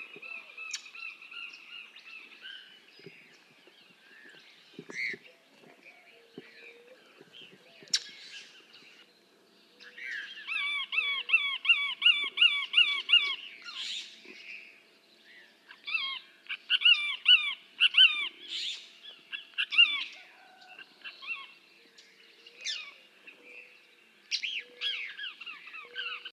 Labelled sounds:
Cassin's Kingbird (Tyrannus vociferans)
- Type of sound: call